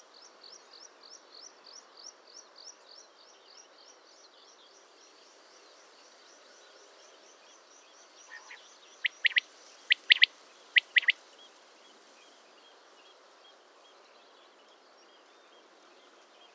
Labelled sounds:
Common Quail (Coturnix coturnix)
- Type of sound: song